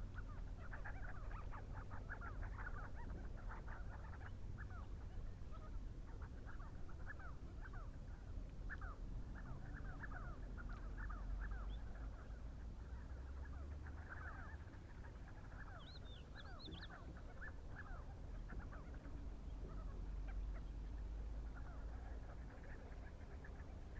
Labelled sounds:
Spotted Sandgrouse (Pterocles senegallus)
- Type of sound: call